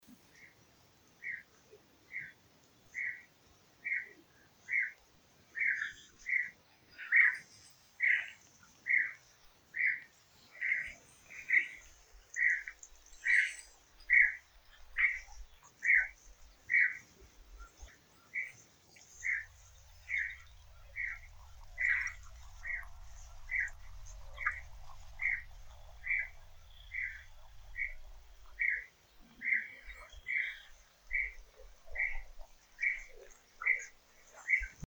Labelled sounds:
Tawny-breasted Tinamou (Nothocercus julius)
- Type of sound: song
- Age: adult
- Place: Vereda El Mirador Ipiales, Nariño, Colombia
- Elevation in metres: 3000
- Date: 2019-09-28 08:30
- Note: Solo vocalización, en la vereda El Mirador, corregimiento de Yaramal, municipio de Ipiales, frontera entre Colombia y Ecuador